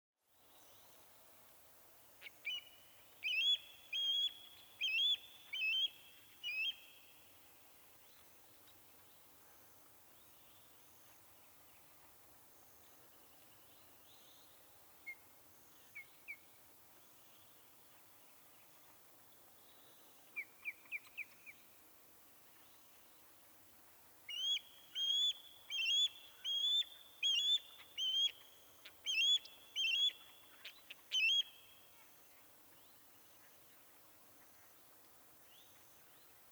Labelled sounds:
Western Osprey (Pandion haliaetus)
- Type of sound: call, flight display, wing noise
- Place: Pine Flatwoods Trail, Merritt Island NWR, Brevard County, Florida, United States
- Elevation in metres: 0
- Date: 2014-02-26 09:43